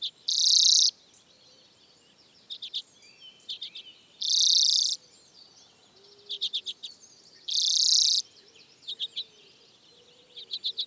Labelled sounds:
Lesser Redpoll (Acanthis cabaret)
- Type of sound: song